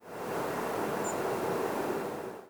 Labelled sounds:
European Robin (Erithacus rubecula)
- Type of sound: nocturnal flight call
- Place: Monument A Georges Brugmann (near Jette), Bruxelles, Belgium
- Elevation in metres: 40
- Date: 2020-08-19 06:04
- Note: NFC-recording. Editing: amplify +20 db